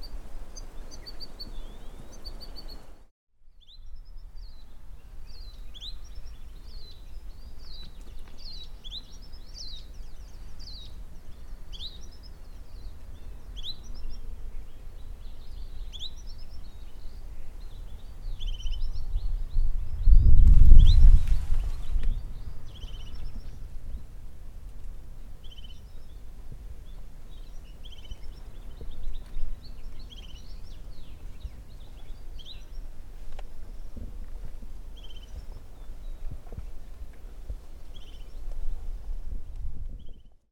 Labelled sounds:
Yemen Linnet (Linaria yemenensis)
- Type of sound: call